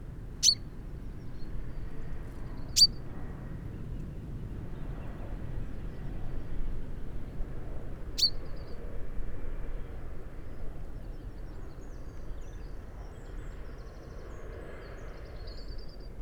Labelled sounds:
Common Chaffinch (Fringilla coelebs)
- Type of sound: call
- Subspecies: coelebs
- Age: adult
- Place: Ryedale District (near Helperthorpe), North Yorkshire, England, United Kingdom
- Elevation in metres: 80
- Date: 2012-02-19 07:18